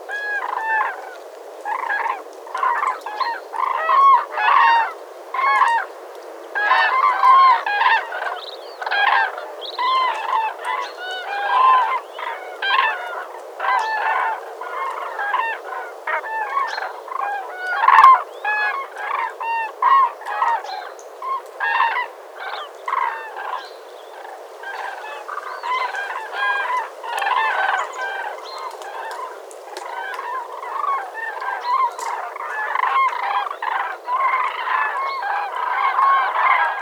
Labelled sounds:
Common Crane (Grus grus)
- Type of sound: flight call